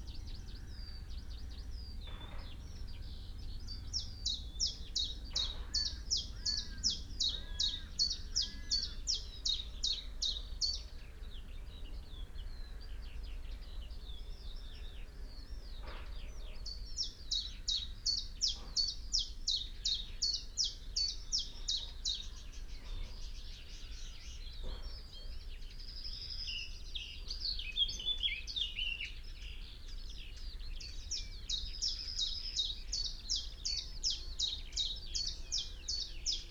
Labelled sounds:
Carrion Crow (Corvus corone)